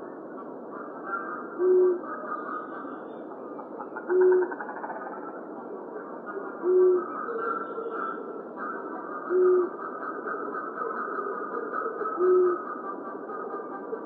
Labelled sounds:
Long-eared Owl (Asio otus)
- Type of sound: song